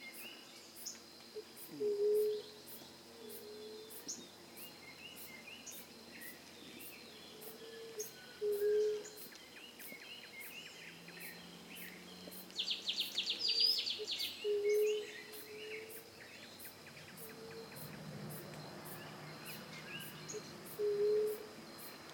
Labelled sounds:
White-tipped Dove (Leptotila verreauxi)
- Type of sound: song